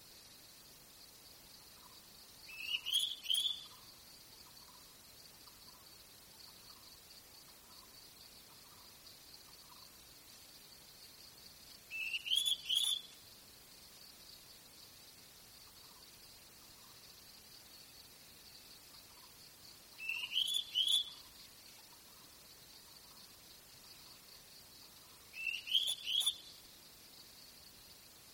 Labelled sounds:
Spot-necked Babbler (Stachyris strialata)
- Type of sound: call, song
- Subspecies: strialata
- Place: Tapan Road, West Sumatra, Sumatra, Indonesia
- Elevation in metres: 1100
- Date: 2015-03-03 09:30